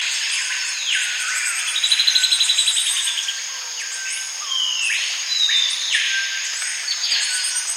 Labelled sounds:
Guianan Woodcreeper (Lepidocolaptes albolineatus)
- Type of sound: song
- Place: 'piste Armontabo', piste de Saut Maripa, Saint-Georges, French Guiana
- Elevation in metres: 90
- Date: 2019-01-27 18:00